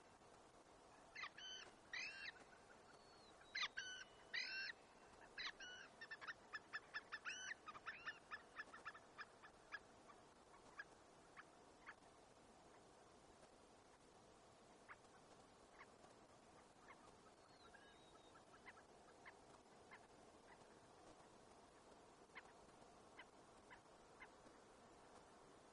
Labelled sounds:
White-tailed Ptarmigan (Lagopus leucura)